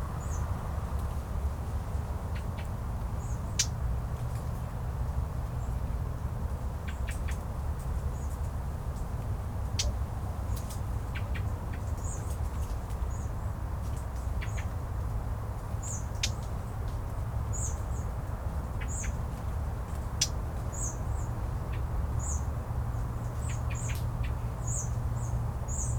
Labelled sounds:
Lesser Whitethroat (Curruca curruca)
- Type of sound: call